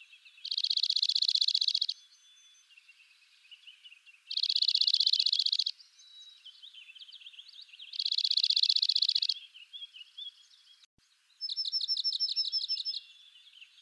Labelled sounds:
Dark-eyed Junco (Junco hyemalis)
- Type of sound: song